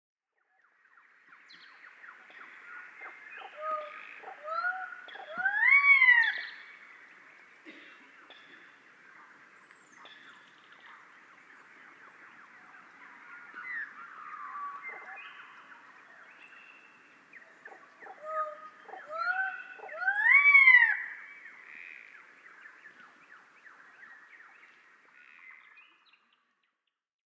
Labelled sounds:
Pied Currawong (Strepera graculina)
- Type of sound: song
- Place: Dunn's Swamp, Wollemi National Park, New South Wales, Australia
- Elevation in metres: 650
- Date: 2020-06-30 07:00